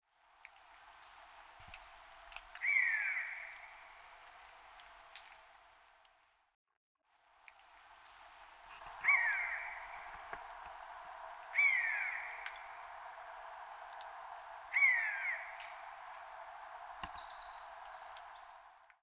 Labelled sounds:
Common Buzzard (Buteo buteo)
- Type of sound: flight call
- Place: Gmina Iłowo-Osada (near Iłowo-Osada), Działdowo County, Warmińsko-mazurskie, Poland
- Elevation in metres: 150
- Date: 2013-11-23 09:30